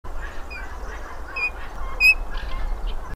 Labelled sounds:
Black-winged Kite (Elanus caeruleus)
- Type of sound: call, flight call
- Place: espartinas, sevilla, andalucía, Spain
- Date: 2017-01-07